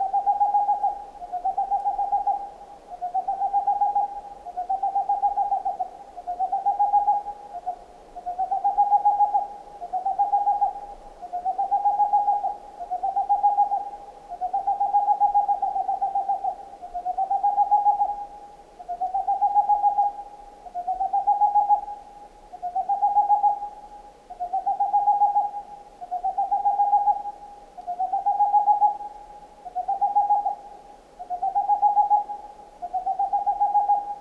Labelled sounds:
Boreal Owl (Aegolius funereus)